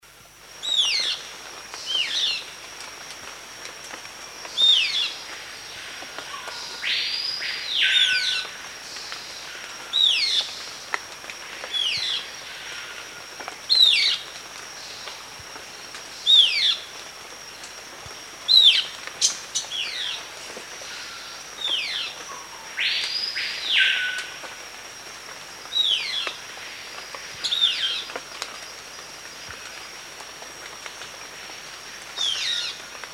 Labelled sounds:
Spot-winged Antbird (Myrmelastes leucostigma)
- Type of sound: call
- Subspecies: subplumbeus
- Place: Napo: 'Gareno (Guaponi) Lodge', Ecuador
- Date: 2004-07-12 07:00